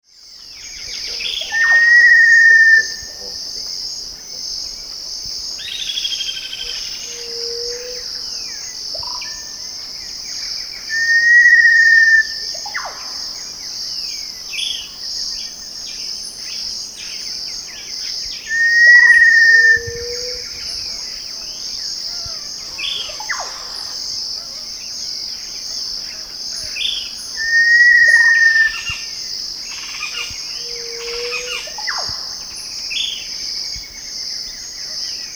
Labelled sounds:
Little Tinamou (Crypturellus soui)
- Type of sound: Song
- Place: Allpahuayo-Mishana Reserve, Loreto, Peru
- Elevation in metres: 120
- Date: 2011-08-13 6:33
- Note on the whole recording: Not seen. Secondary growth